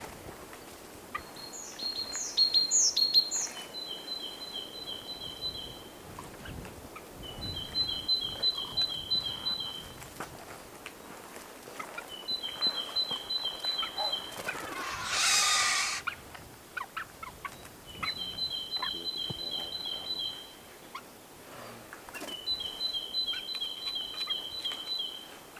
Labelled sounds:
Great Tit (Parus major)
- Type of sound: call, song
- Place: Virkkula, Kuusamo, Finland
- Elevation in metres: 360
- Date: 2019-05-23 09:30
- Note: ME66 + H5, +10dB, HP Filter 1000Hz -5dB